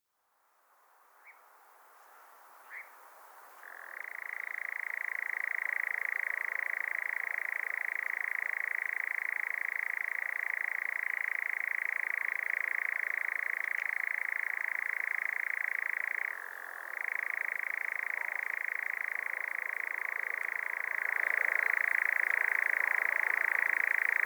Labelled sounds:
European Nightjar (Caprimulgus europaeus)
- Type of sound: call, song
- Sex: male
- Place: Rozendaal, Rozendaal, Gelderland, Netherlands
- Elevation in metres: 60
- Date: 2018-07-08 23:18